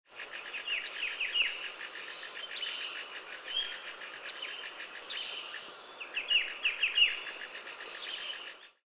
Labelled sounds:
Blyth's Shrike-babbler (Pteruthius aeralatus)